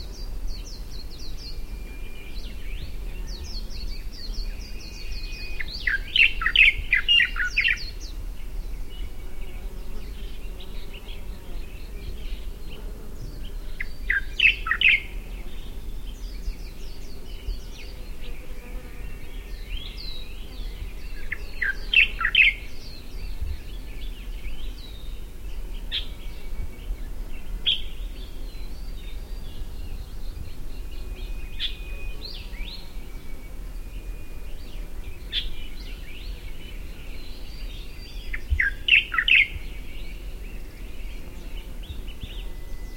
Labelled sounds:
Light-vented Bulbul (Pycnonotus sinensis)
- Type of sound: song